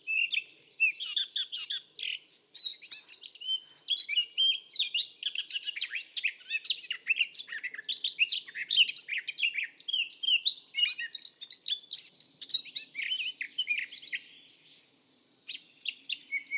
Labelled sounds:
Eurasian Blackcap (Sylvia atricapilla)